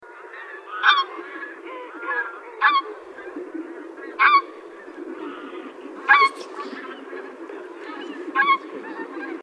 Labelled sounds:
Taiga Bean Goose (Anser fabalis)
- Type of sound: flight call
- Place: Noteć River Valley (near Nowy Dwór), Wielkopolskie Voivodeship, Poland
- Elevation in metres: 50
- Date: 2014-02-22 09:00